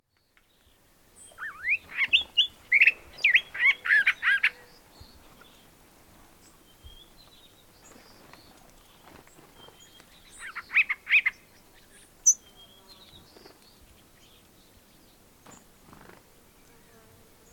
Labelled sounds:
Curve-billed Thrasher (Toxostoma curvirostre)
- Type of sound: song
- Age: adult
- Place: Dreamcatcher Inn, Cochise County, Arizona, United States
- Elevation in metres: 1500
- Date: 2022-02-27 09:49
- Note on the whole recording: Recorded near feeders